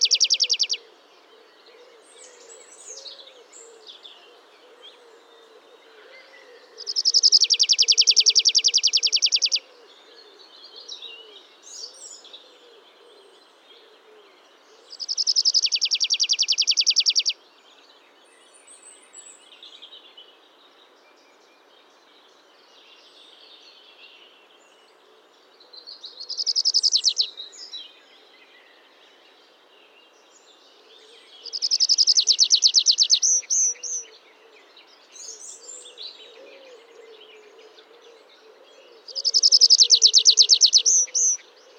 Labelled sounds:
Tree Pipit (Anthus trivialis)
- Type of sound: song